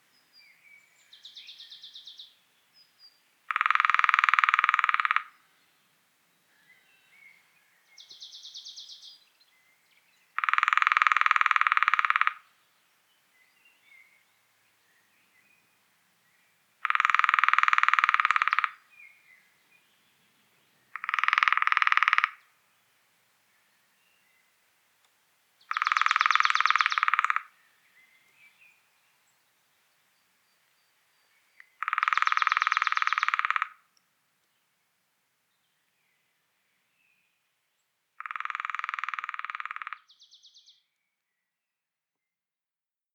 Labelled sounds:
Lesser Spotted Woodpecker (Dryobates minor)